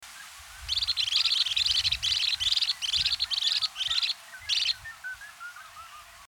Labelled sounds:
Rufous-sided Pygmy Tyrant (Euscarthmus rufomarginatus)
- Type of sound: call
- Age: adult
- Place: São Domingos, Goiás, Brazil
- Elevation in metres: 850
- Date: 2019-09-12 08:30